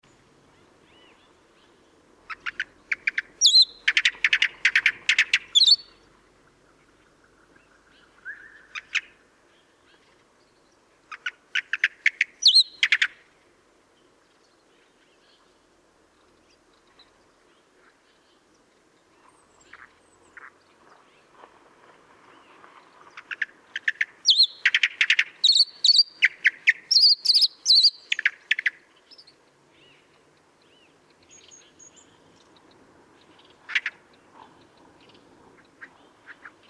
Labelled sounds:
Chilean Mockingbird (Mimus thenca)
- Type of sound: song
- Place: PN Yerba Loca, Chile
- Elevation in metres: 2100
- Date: 2014-03-09 08:00